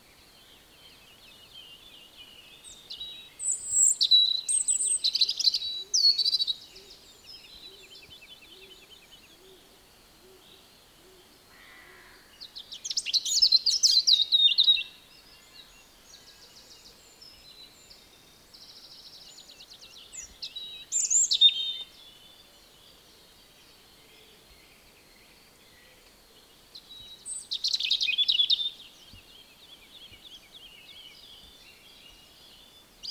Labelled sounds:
European Robin (Erithacus rubecula)
- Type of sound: song